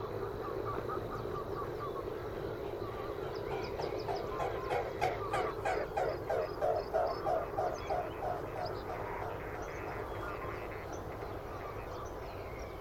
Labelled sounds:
Mute Swan (Cygnus olor)
- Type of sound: sound of wingbeats while flying over
- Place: Peine (near Ilsede), Niedersachsen, Germany
- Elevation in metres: 60
- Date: 2021-05-08 06:25